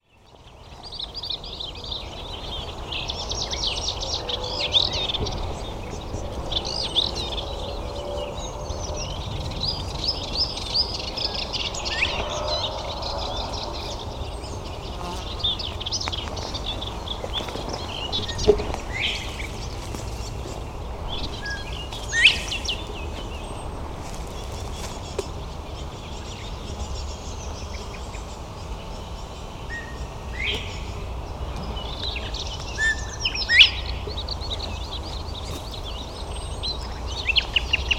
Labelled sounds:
Northern Bobwhite (Colinus virginianus)
- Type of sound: song
- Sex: male
- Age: adult
- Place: Lonate Pozzolo, Provincia di Varese, Lombardia, Italy
- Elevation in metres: 190
- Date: 2021-05-16 10:27
- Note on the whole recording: Individuals in acoustic competition